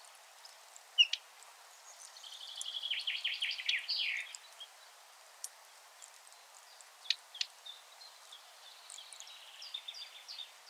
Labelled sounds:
Whinchat (Saxicola rubetra)
- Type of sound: alarm call